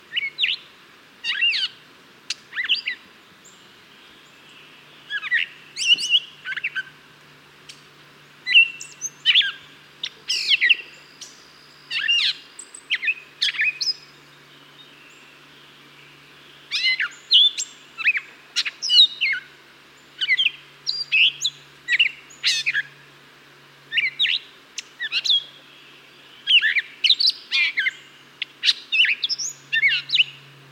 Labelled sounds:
Grey Catbird (Dumetella carolinensis)
- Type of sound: call, song
- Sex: male
- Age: adult
- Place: Lancy Brook Wetlands Brookline / Mason, Hillsborough County, New Hampshire, United States
- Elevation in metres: 110
- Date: 2021-07-24 06:00